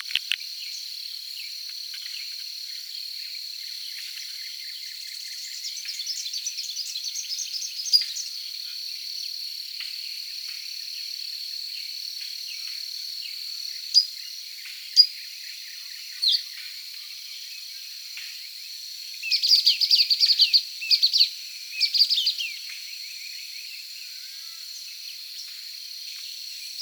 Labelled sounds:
African Blue Flycatcher (Elminia longicauda)
- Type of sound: song
- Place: Busongora, Kasese, Western Region, Uganda
- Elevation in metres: 900
- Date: 2018-08-02 09:00